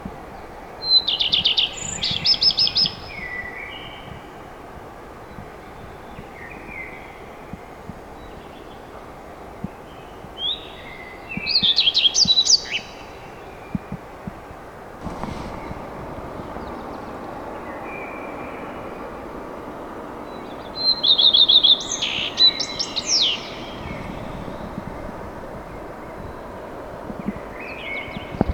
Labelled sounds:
Common Redstart (Phoenicurus phoenicurus)
- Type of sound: song
- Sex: male
- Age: adult
- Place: Chalon-sur-Saône, Saône-et-Loire, Bourgogne-Franche-Comté, France
- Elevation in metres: 190
- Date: 2020-04-24 05:30